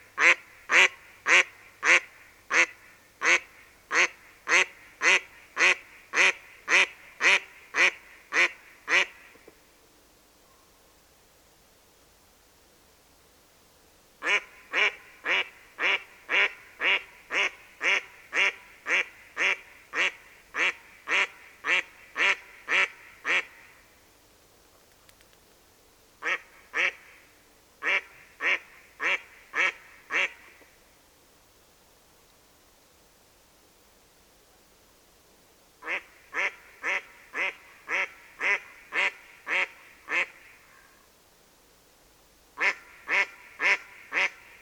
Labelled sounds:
Mallard (Anas platyrhynchos)
- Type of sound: call